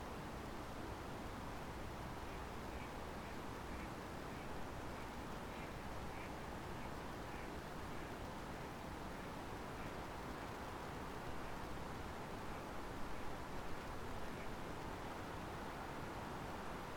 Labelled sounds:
Mallard (Anas platyrhynchos)
- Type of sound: nocturnal flight call
- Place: Great Britain (near London), Greater London, England, United Kingdom
- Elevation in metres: 70
- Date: 2021-03-15 19:10